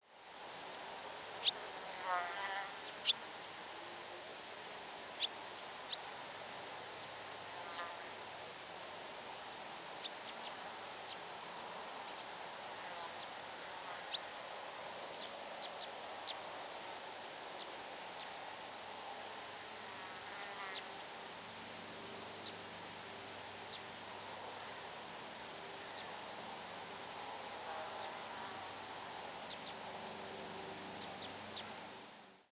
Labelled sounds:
Red Crossbill (Loxia curvirostra)
- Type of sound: flight call
- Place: Cordes-sur-Ciel, Tarn, Occitanie, France
- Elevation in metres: 280
- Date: 2021-09-12 11:20
- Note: High-pass filtered (1000 Hz, 12 dB). dc-r302 + clippy em272 + 30 cm parabola